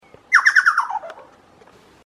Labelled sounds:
Chucao Tapaculo (Scelorchilus rubecula)
- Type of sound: song
- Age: adult
- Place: Panguipulli (near Tratraico), Valdivia, Los Ríos, Chile
- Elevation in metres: 220
- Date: 2020-08-03 09:00